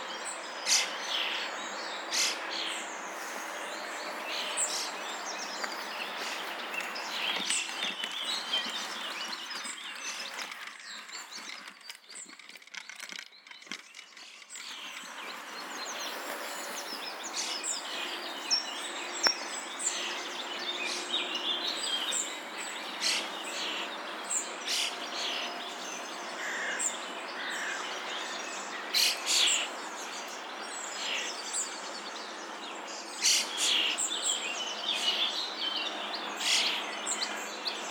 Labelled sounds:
Common Starling (Sturnus vulgaris)
- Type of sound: call